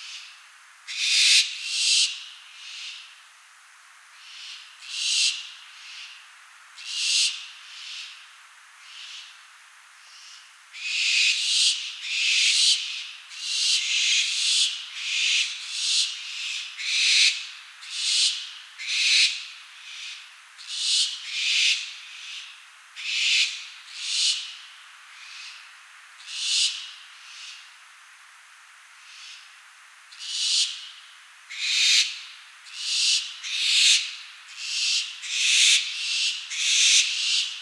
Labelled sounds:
American Barn Owl (Tyto furcata)
- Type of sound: call